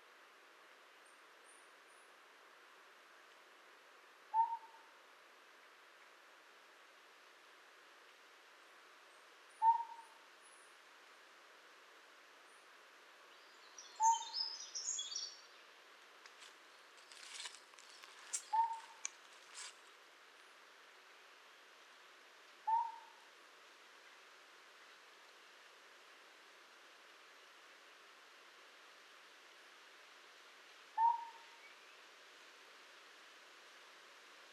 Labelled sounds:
Blue-throated Motmot (Aspatha gularis)
- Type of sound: call